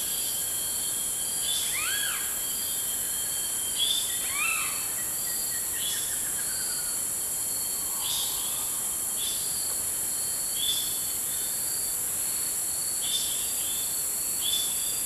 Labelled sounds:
Banded Broadbill (Eurylaimus javanicus)